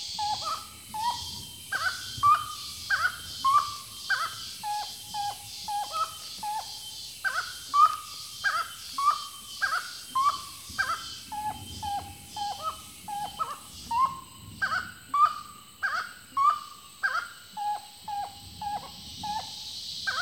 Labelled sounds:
Grey-cowled Wood Rail (Aramides cajaneus)
- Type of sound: song